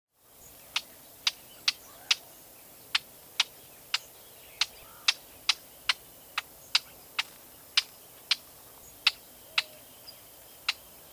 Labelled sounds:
Hooded Oriole (Icterus cucullatus)
- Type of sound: call
- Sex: male
- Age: adult
- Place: Proctor Valley Rd, San Diego County, California, United States
- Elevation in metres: 170
- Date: 2020-07-03 05:24
- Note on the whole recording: calling at sunrise